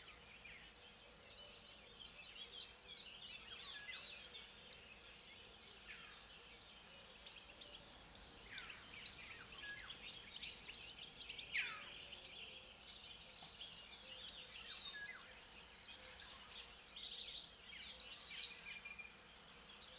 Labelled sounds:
Common Swift (Apus apus)
- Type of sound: flight call